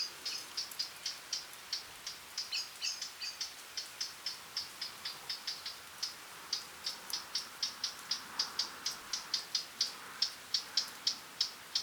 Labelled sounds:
Eurasian Blackcap (Sylvia atricapilla)